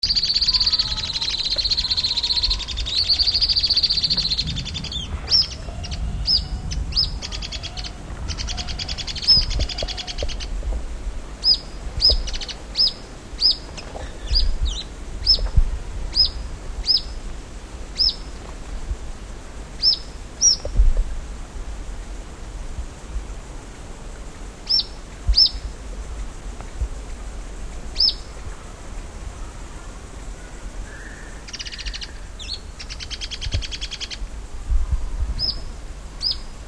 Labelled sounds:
Grey Elaenia (Myiopagis caniceps)
- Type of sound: call
- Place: Aguará Ñu, Canindeyú, Paraguay
- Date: 1998-01-28
- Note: A pair. After playback. Score for long series at beginning